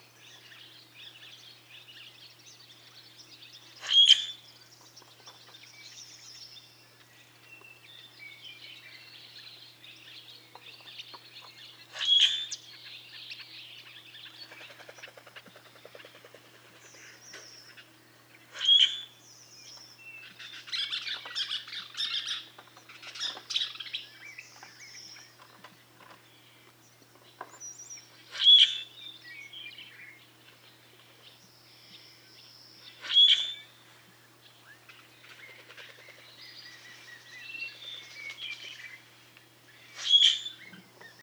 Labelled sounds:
Common Grackle (Quiscalus quiscula)
- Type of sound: song